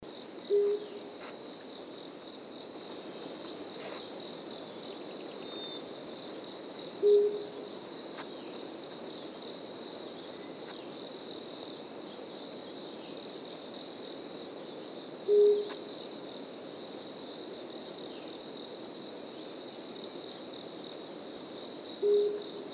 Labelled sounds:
Amethyst Brown Dove (Phapitreron amethystinus)
- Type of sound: song
- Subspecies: amethystinus
- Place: New Bataan, Compostela Valley, Davao Region, Philippines
- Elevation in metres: 1100
- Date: 2020-02-12 05:48